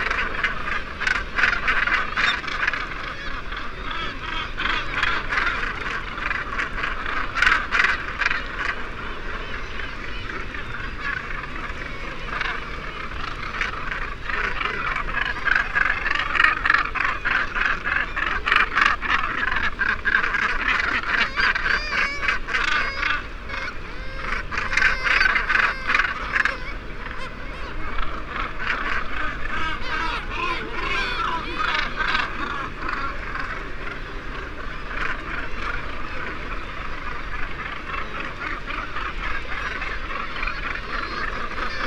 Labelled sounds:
Northern Gannet (Morus bassanus)